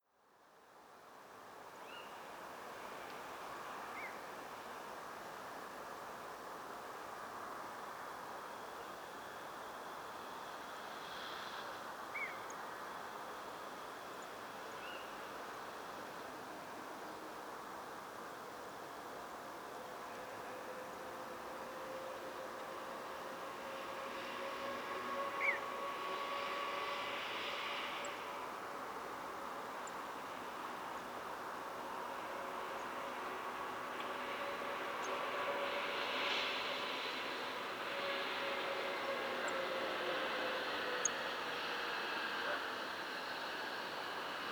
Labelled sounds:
Little Bittern (Ixobrychus minutus)
- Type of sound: nocturnal flight call
- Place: Tarnos, Landes, Nouvelle-Aquitaine, France
- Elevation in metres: 40
- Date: 2021-10-08 21:12
- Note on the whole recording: filters used : high pass, fade in, fade out